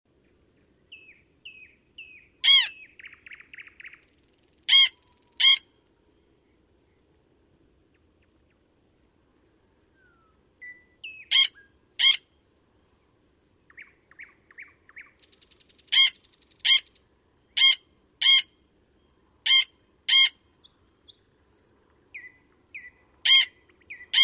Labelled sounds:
Corn Crake (Crex crex)
- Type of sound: call, female song
- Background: Thrush Nightingale (Luscinia luscinia) Common Quail (Coturnix coturnix)
- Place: Turebyholm, Denmark
- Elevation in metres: 1
- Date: 2010-06-07
- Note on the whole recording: Rare recording of a singing female corncrake